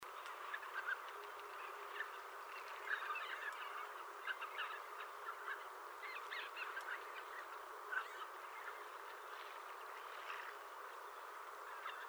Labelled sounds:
Canvasback (Aythya valisineria)
- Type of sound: call
- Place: Taylor's Refuge, Cinnaminson, NJ, United States
- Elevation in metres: 0
- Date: 2014-03-08 08:45